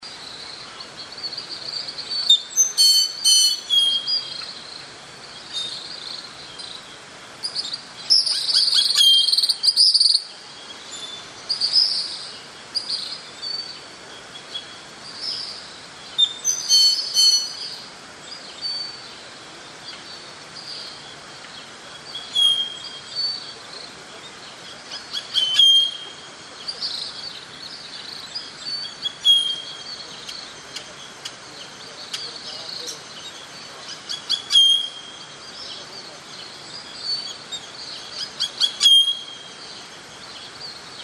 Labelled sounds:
Greater Antillean Grackle (Quiscalus niger)
- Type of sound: song
- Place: Playa Bávaro, Punta Cana, Dominican Republic
- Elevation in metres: 5
- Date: 2012-06-09 06:00
- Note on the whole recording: Very common species on this site